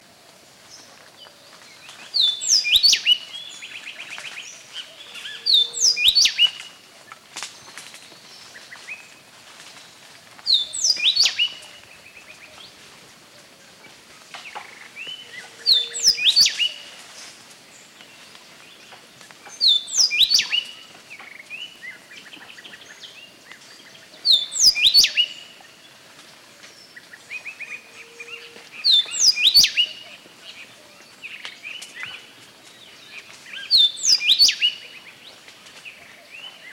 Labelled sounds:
Happy Wren (Pheugopedius felix)
- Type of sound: song
- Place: Singayta, San Blas, Nayarit, Mexico
- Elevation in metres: 50
- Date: 2002-03-31 08:00
- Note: ID certainty 90%. (Archiv. tape 144 side B track 31 seq. A)